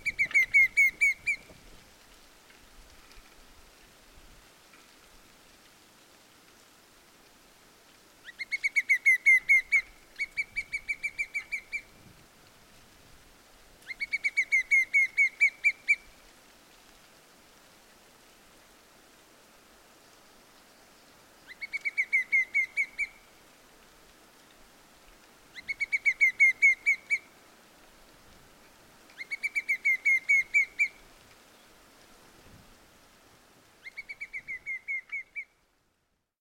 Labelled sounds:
Pallid Cuckoo (Cacomantis pallidus)
- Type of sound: call